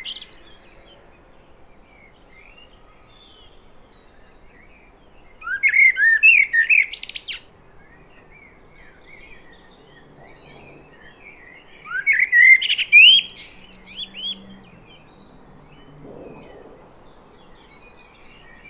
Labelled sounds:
Common Blackbird (Turdus merula)
- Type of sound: song